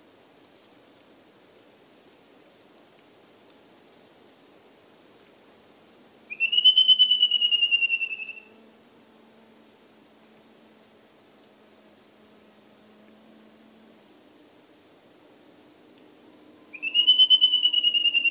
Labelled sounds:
Slaty-crowned Antpitta (Grallaricula nana)